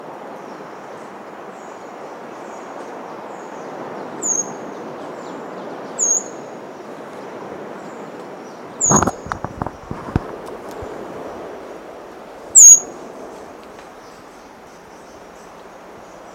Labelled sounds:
Newton's Sunbird (Anabathmis newtonii)
- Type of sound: call
- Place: Monteforte, Lembá, Sao Tome
- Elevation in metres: 40
- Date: 2016-08-04 17:40
- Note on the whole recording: Loud calls